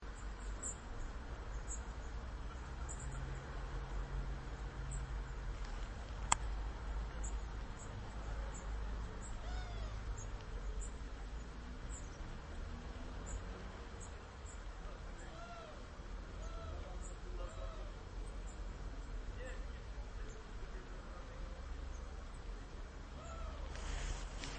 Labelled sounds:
Long-tailed Tit (Aegithalos caudatus)
- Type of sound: call
- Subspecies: caudatus
- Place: Gmina Kęty (near Kęty), Powiat oświęcimski, Małopolskie, Poland
- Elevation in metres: 280
- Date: 2022-03-04 13:50